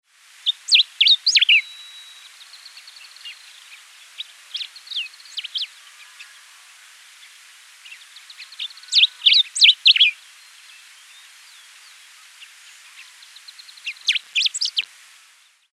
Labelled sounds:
Diuca Finch (Diuca diuca)
- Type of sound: song
- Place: Quinimalal, La Pampa, Argentina
- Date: 1994-10-14